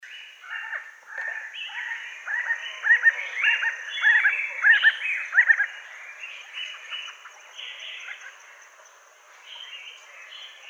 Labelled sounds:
Resplendent Quetzal (Pharomachrus mocinno)
- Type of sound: flight display call
- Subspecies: mocinno
- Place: Campamento El Triunfo, Chiapas, Mexico
- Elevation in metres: 1900
- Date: 2015-03-23 18:14